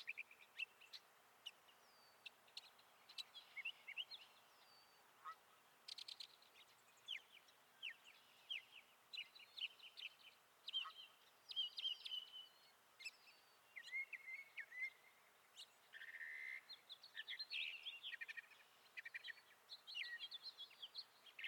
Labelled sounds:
Northern Mockingbird (Mimus polyglottos)
- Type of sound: song